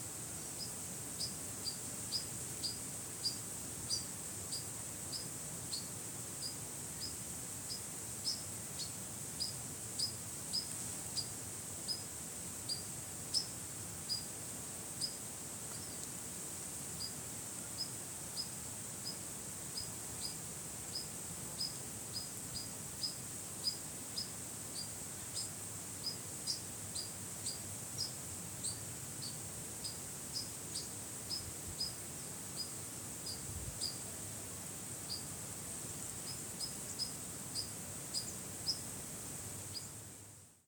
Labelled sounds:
European Pied Flycatcher (Ficedula hypoleuca)
- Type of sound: call